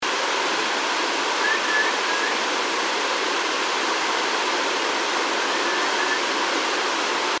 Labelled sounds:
Eurasian Curlew (Numenius arquata)
- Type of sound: nocturnal flight call
- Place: Great Britain (near Hexham), Northumberland, England, United Kingdom
- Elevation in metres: 150
- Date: 2022-03-08 22:30
- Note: Nocmig from garden. telinga stereo mk3 / parabola. 500 hz hpf. -6db norm